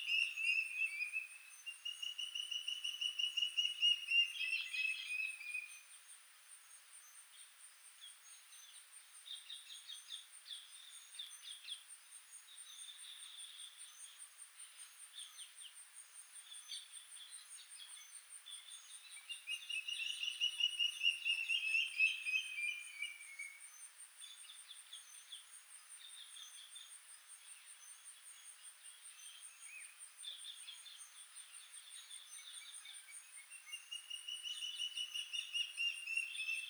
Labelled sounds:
Senegal Thick-knee (Burhinus senegalensis)
- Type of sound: song